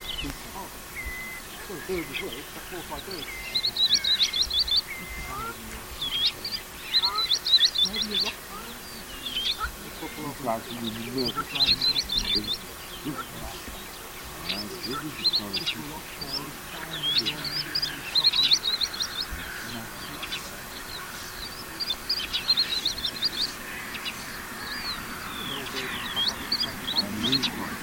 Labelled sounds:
Common Redshank (Tringa totanus)
- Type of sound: call
- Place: Koko Nur, QingHai Lake, Qinghai province, China
- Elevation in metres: 3200
- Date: 2014-07-02 07:00